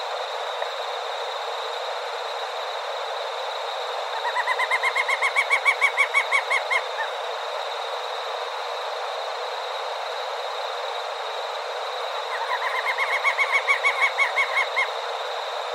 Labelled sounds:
Koepcke's Screech Owl (Megascops koepckeae)
- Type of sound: song